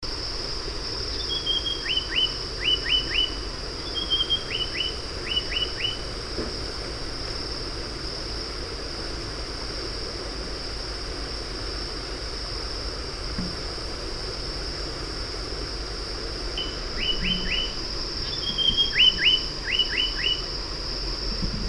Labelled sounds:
African Paradise Flycatcher (Terpsiphone viridis)
- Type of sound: call, song
- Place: Naro Moru River Lodge, Kieni East, Nyeri County, Kenya
- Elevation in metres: 1900
- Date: 2022-11-17 16:00